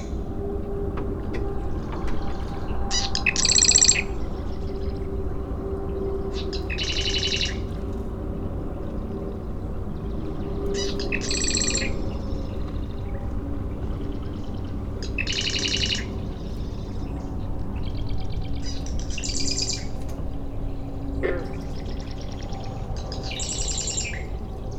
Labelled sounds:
Marsh Wren (Cistothorus palustris)